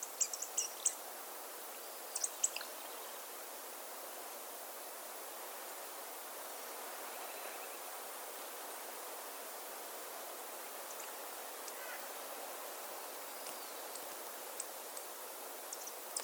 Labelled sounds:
Cinereous Tyrant (Knipolegus striaticeps)
- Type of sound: song